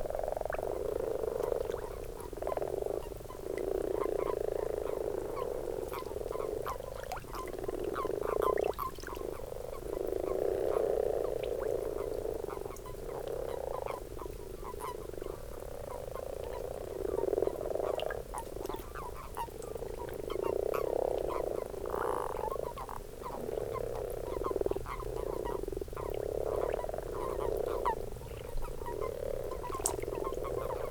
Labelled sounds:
Common Frog (Rana temporaria)
- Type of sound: advertisement call